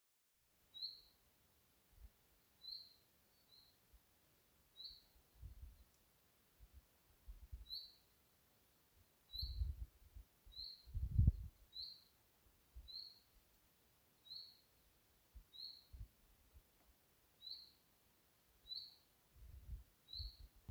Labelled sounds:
Common Chaffinch (Fringilla coelebs)
- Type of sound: call
- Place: Casali del Manco, Province of Cosenza, Calabria, Italy
- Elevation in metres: 1400
- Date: 2021-04-09 12:41